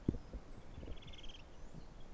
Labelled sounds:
White-chinned Thistletail (Asthenes fuliginosa)
- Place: Inguilpata (near Cohechán), Luya, Amazonas, Peru
- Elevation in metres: 3200
- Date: 2021-12-17 08:00